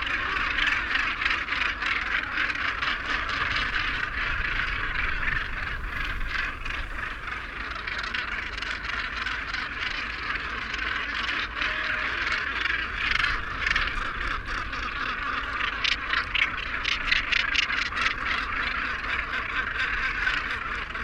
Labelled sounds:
Northern Gannet (Morus bassanus)